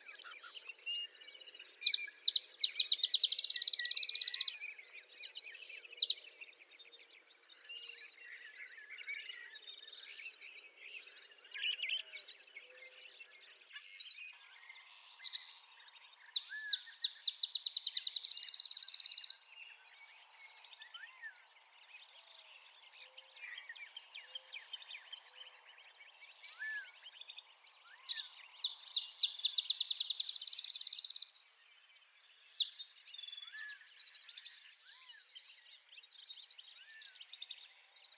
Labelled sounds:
Botteri's Sparrow (Peucaea botterii)
- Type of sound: song